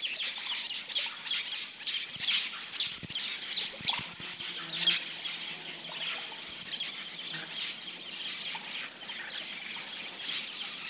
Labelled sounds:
Blue-headed Parrot (Pionus menstruus)
- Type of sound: song